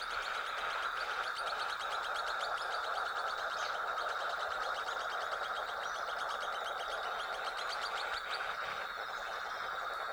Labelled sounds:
Greater Ani (Crotophaga major)
- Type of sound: call